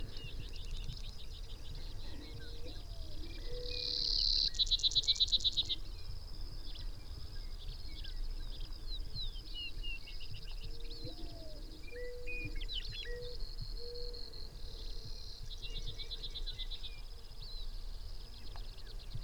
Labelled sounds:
Brewer's Sparrow (Spizella breweri)
- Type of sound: song
- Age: adult
- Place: Adobe Hills, Elko County, Nevada, United States
- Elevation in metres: 1900
- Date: 2021-05-18 07:00
- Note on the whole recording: Recording was normalized, highway noise in background. Rolling hills of Big Sagebrush, rabbitbrush, and bitterbrush. Summer cattle grazing in these hills